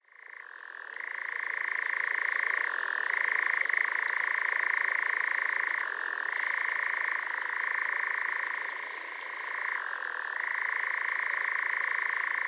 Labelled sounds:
European Nightjar (Caprimulgus europaeus)
- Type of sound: song
- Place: Arrondissement de Pontivy (near Campénéac), Morbihan, Bretagne, France
- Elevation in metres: 190
- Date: 2021-07-03 22:58